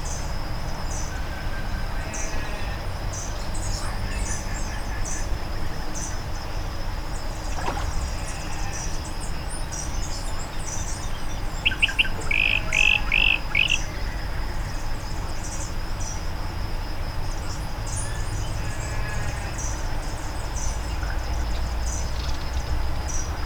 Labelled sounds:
Madagascar Swamp Warbler (Acrocephalus newtoni)
- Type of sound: song